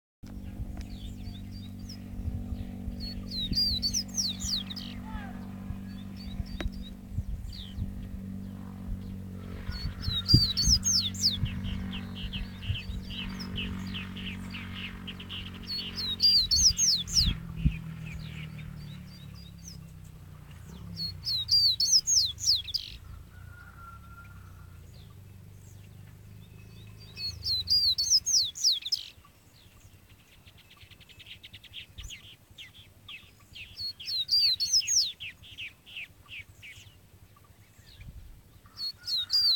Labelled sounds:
Yellow-bellied Seedeater (Sporophila nigricollis)
- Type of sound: song
- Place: Assentamentos no pé da Serra Grande-Pão de Açúcar-alagoas-Brasil, Brazil
- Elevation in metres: 200
- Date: 2012-07-15 07:00
- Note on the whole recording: Por aqui ainda se encontra nas matas papas capim de canto lindos que lembram a imitação daqueles antigos (mais ou menos extintos pela dificuldade em encontra-los cantando) considerados cantos limpos